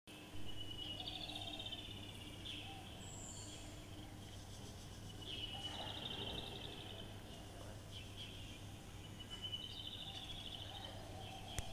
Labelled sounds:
Rufous-tailed Robin (Larvivora sibilans)
- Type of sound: song
- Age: adult
- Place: Shanghai, Shanghai, China
- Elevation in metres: 0
- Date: 2022-05-25 09:17